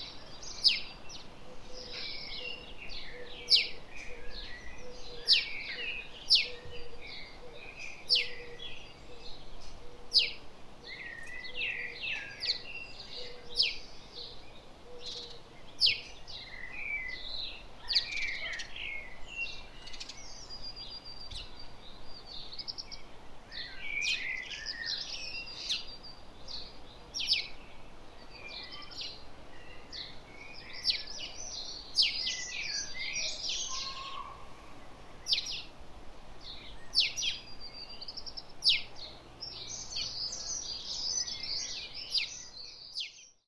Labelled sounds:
House Sparrow (Passer domesticus)
- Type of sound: song